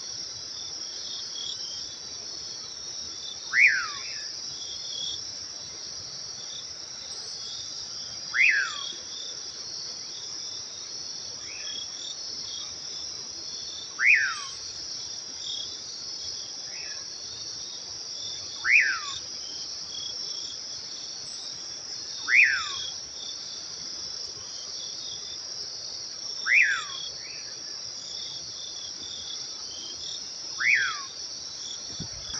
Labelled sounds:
Pauraque (Nyctidromus albicollis)